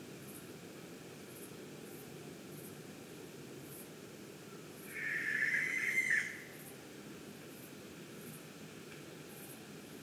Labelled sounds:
Western Barn Owl (Tyto alba)
- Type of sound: call
- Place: Jauche, Brabant Wallon, Wallonie, Belgium
- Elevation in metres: 100
- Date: 2021-08-17 00:24